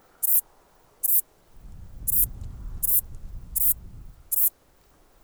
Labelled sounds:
Ephippiger diurnus
- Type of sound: calling song
- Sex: male
- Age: adult
- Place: Bretagne, Crozon, E. Rostudel, France
- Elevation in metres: 75
- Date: 1992-07-27 12:00
- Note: alleen in eerste deel van opname, social: m